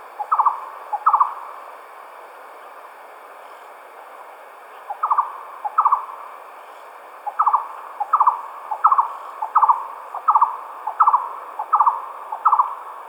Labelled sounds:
Blue-throated Barbet (Psilopogon asiaticus)
- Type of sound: song